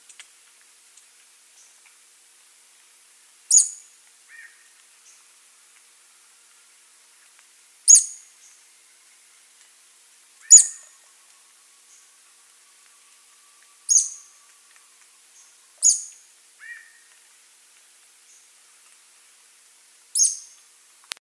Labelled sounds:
Slaty Gnateater (Conopophaga ardesiaca)
- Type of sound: call